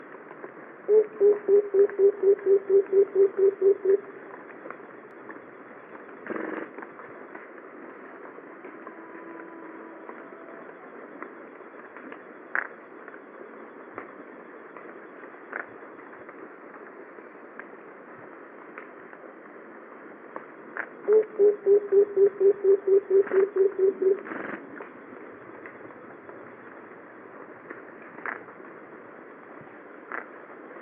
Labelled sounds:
White-mantled Barbet (Capito hypoleucus)
- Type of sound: song
- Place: Reinita Cielo Azul ProAves Reserve, Santander, Colombia
- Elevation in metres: 1500
- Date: 2016-12-25 13:30